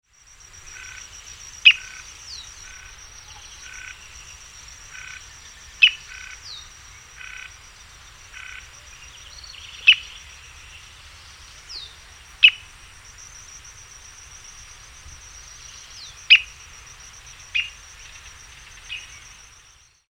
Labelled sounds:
Masked Water Tyrant (Fluvicola nengeta)
- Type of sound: call, flight call
- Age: adult
- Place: Queimados, Rio de Janeiro, Brazil
- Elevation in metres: 60
- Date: 2020-08-27 09:35